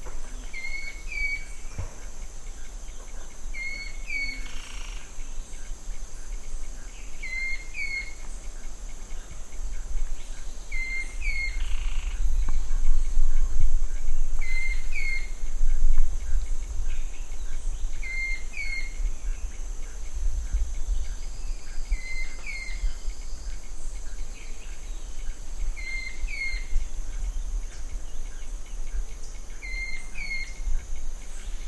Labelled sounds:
Eastern Woodhaunter (Automolus subulatus)
- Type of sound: song